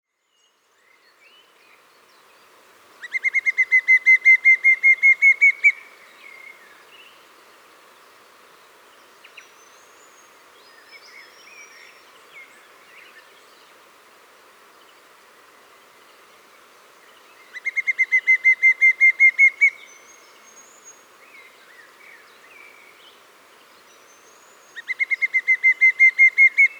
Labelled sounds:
Pallid Cuckoo (Cacomantis pallidus)
- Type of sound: song
- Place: Latrobe, Latrobe Council, Tasmania, Australia
- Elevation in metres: 10
- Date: 2019-10-16 09:30